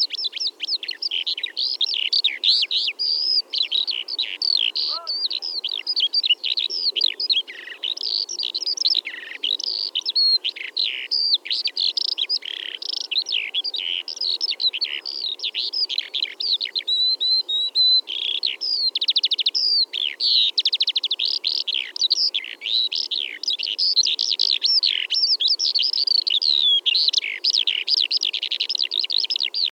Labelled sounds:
Eurasian Skylark (Alauda arvensis)
- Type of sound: song